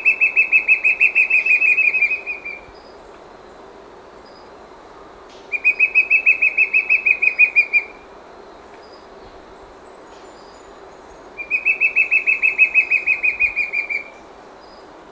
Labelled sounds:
Western Fire-eye (Pyriglena maura)
- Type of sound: song